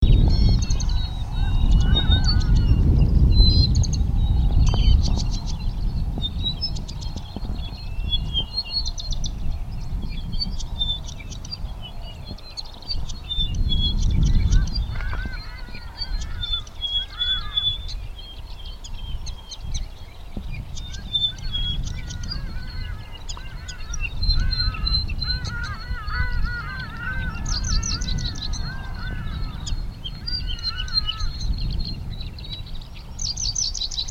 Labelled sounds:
Cloud Cisticola (Cisticola textrix)
- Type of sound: call
- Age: adult
- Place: Grassland near Schoongezicht, Jagersfontein rd, Bloemfontein, Free State, South Africa
- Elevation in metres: 1300
- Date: 2021-01-01 08:30